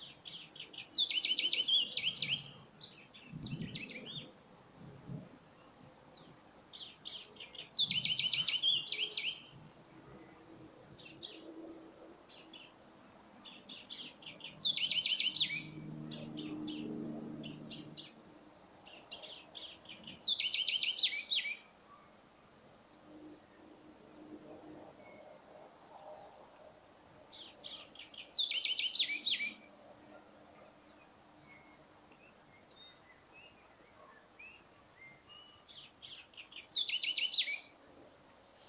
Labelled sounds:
House Wren (Troglodytes aedon)
- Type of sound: song